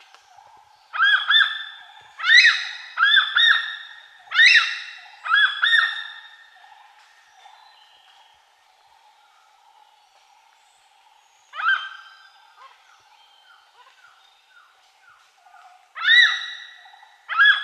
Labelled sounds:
Austen's Brown Hornbill (Anorrhinus austeni)
- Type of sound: call